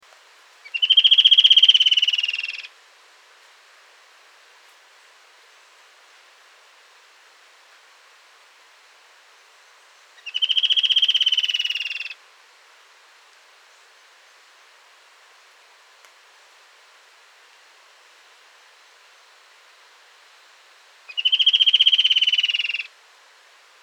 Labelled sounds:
Yellow-breasted Antwren (Herpsilochmus axillaris)
- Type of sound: song
- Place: Quebrada Mishquiyacu, Moyobamba, San Martin, Peru
- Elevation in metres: 1100
- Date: 2009-12-20 11:10